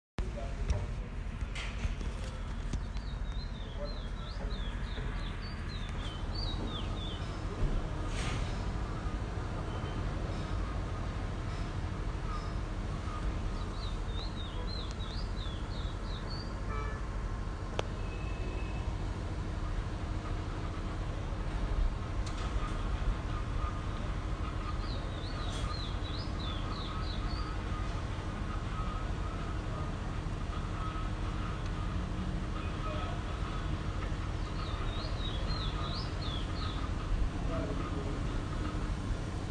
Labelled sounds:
Northern Yellow White-eye (Zosterops senegalensis)
- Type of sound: call, song
- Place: Freetown, Western Area Urban, Western Area, Sierra Leone
- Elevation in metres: 50
- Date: 2018-05-24 15:00
- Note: I only trimmed the end of the recording. I think you can hear the bird quite well if the volume is turned up, despite the urban noise